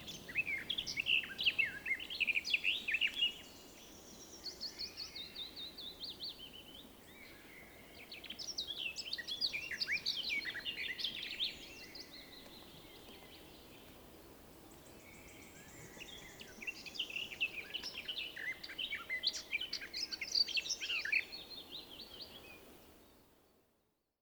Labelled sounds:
Garden Warbler (Sylvia borin)
- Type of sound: song